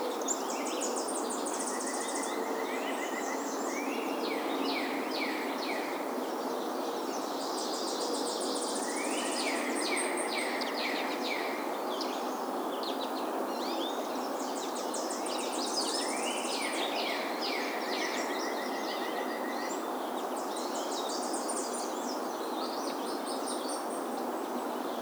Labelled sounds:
Blackpoll Warbler (Setophaga striata)